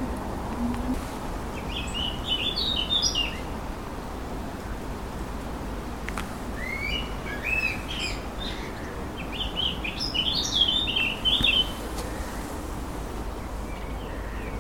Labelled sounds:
Eurasian Blackcap (Sylvia atricapilla)
- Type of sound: song